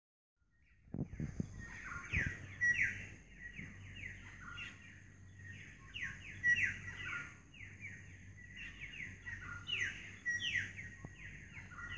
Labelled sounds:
Australasian Figbird (Sphecotheres vieilloti)
- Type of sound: song
- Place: Seventeen Seventy, Queensland, Australia
- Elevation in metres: 10
- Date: 2014-12-06 05:30